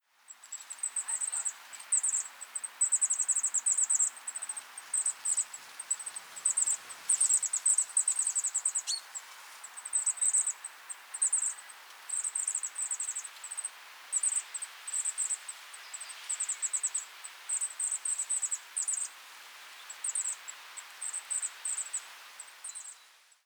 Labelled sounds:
Goldcrest (Regulus regulus)
- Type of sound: call
- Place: Great Britain (near Oxford), Oxfordshire, England, United Kingdom
- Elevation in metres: 70
- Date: 2020-02-22 10:30
- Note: A few birds foraging in the garden, high pass filter 2500 Hz 12 dB, ZOOM H1n